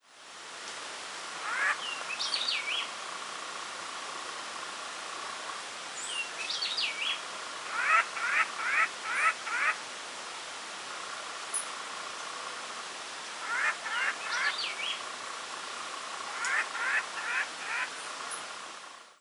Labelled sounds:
Yellow-billed Cacique (Amblycercus holosericeus)
- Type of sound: call
- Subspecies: holosericeus
- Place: Tlaixo, Zongolica, Veracruz, Mexico
- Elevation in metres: 1500
- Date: 2019-02-03 08:30
- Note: Dos aves en matorral denso. Amplificado y filtro HP